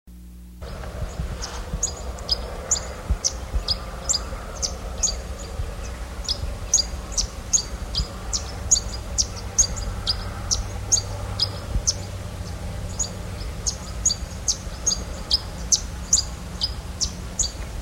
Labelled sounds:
White-vented Violetear (Colibri serrirostris)
- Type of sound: song
- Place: Agua Fria Road, Chapada dos Guimaraes, MT, Brazil
- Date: 2002-06-08 6:08